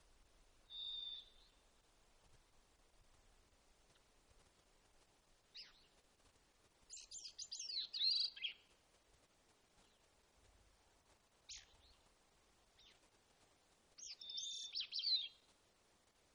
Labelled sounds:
Grey-cheeked Thrush (Catharus minimus)
- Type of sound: song